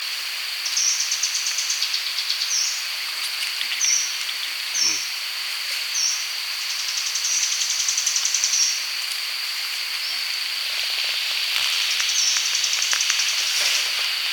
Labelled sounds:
Yellow-billed Nuthatch (Sitta solangiae)
- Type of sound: call
- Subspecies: chienfengensis
- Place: Jianfengling, Hainan Sheng, China
- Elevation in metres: 900
- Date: 2018-12-07 08:00
- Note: calls of at least one bird moving in a mixed-species flock